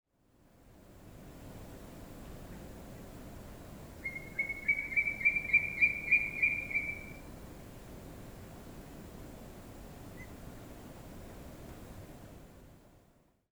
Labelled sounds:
Asian Koel (Eudynamys scolopaceus)
- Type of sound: call, nocturnal call
- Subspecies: chinensis
- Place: Tianlin Community, Shanghai, China
- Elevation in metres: 10
- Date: 2022-05-30 01:52